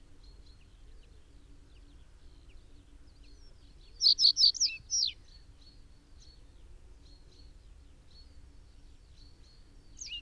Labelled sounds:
Common Reed Bunting (Emberiza schoeniclus)
- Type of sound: song